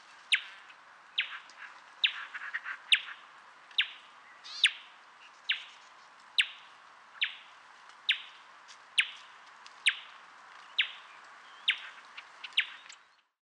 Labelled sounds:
Grey Wren-Warbler (Calamonastes simplex)
- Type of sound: song